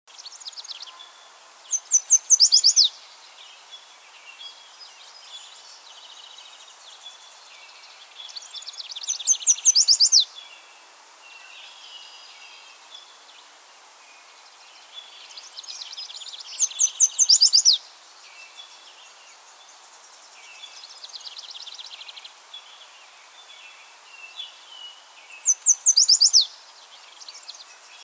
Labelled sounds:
American Yellow Warbler (Setophaga aestiva)
- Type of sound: song
- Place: Elsen's Hill, DuPage County, Illinois, United States
- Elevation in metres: 240
- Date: 2016-05-16 07:45